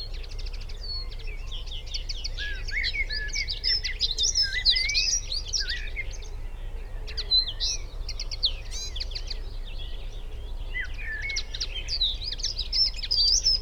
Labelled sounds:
Common Linnet (Linaria cannabina)